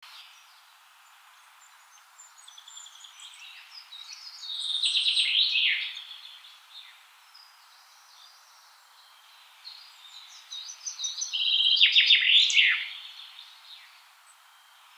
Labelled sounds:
Common Chaffinch (Fringilla coelebs)
- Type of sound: song
- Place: Fischach (near Augsburg), Schwaben, Bayern, Germany
- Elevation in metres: 500
- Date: 2016-06-27 10:00